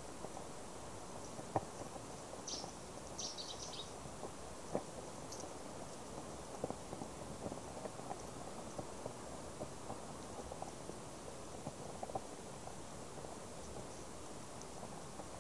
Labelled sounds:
Cetti's Warbler (Cettia cetti)
- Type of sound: song